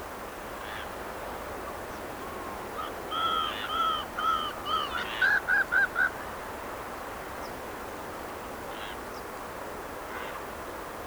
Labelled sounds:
Slender-billed Gull (Chroicocephalus genei)